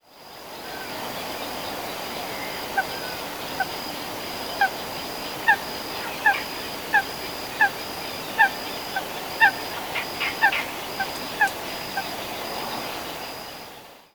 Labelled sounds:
Eurasian Coot (Fulica atra)
- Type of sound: call
- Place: Marjal dels Moros (Sagunt), Valencia, Comunidad Valenciana, Spain
- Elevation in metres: 0
- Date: 2020-06-18 05:39